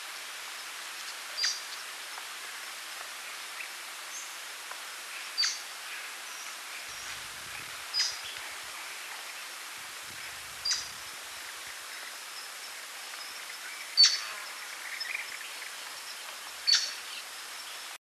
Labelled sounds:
Black-bellied Antwren (Formicivora melanogaster)
- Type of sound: call